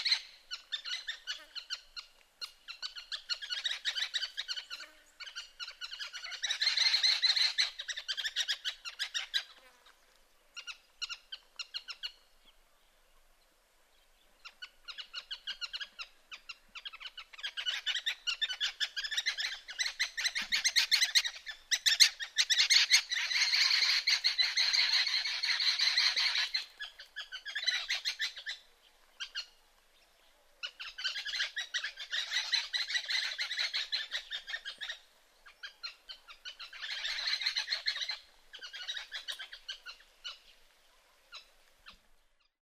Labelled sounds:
Brown Babbler (Turdoides plebejus)